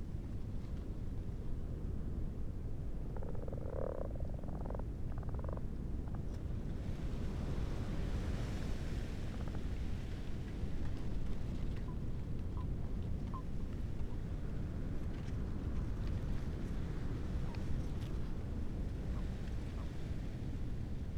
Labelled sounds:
Common Frog (Rana temporaria)
- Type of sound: advertisement call